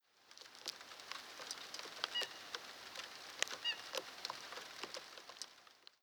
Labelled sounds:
Eurasian Coot (Fulica atra)
- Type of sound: nocturnal flight call
- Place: Tarnos, Landes, Nouvelle-Aquitaine, France
- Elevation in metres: 40
- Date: 2021-04-20 02:34